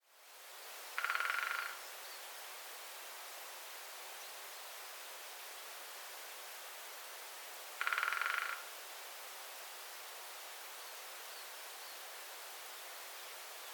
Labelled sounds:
Great Spotted Woodpecker (Dendrocopos major)
- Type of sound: drumming
- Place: Verrayes, Valle d'Aosta, Valle d'Aosta, Italy
- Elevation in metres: 1800
- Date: 2021-03-02 07:56